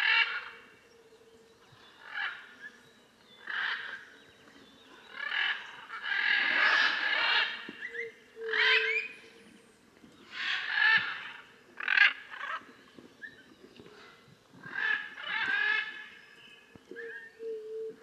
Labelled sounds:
Military Macaw (Ara militaris)
- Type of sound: call